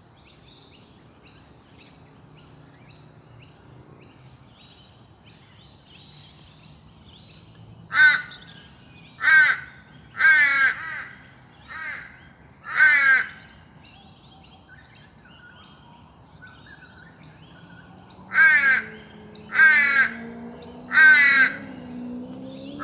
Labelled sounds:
Torresian Crow (Corvus orru)
- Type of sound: call